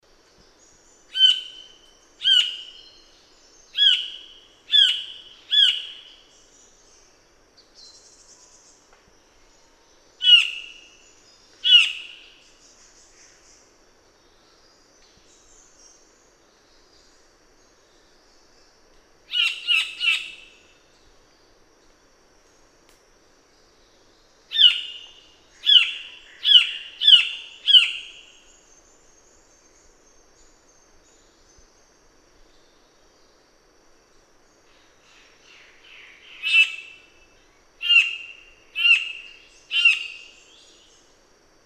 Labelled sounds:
Crescent-caped Lophorina (Lophorina niedda)
- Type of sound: call
- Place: Arfak Mountain Trek, Ciraubri camp, Irian Jaya Barat, Indonesia
- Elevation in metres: 1600
- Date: 2009-07-18 14:00
- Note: calls from a female-plumaged bird